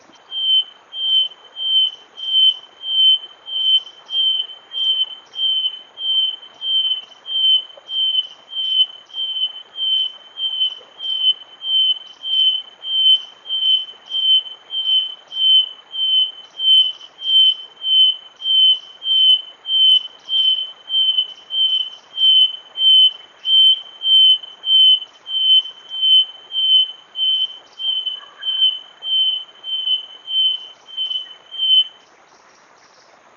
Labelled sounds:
Black-faced Rufous Warbler (Bathmocercus rufus)
- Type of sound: song
- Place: Yala River trail, Kakamega Forest, Kenya
- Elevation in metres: 1500
- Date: 2016-03-26 09:00
- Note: Habitat: Understorey, upper riparian zone of primary forest Interval between calls is notably shorter than those of other recordings